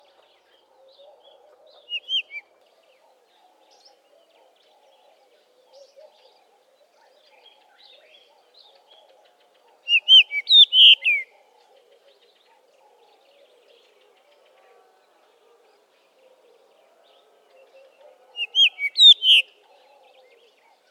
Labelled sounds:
Cape Rock Thrush (Monticola rupestris)
- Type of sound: song
- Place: Makana Local Municipality (near Grahamstown), Western District, Eastern Cape, South Africa
- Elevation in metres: 600
- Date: 2021-09-29 07:30